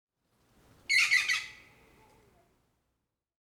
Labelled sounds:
European Green Woodpecker (Picus viridis)
- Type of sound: call
- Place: L'âne qui vole (near Cordes-sur-Ciel), Tarn, Occitanie, France
- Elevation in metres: 180
- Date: 2023-09-24 12:00
- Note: High-pass filtered. ls12 + so.2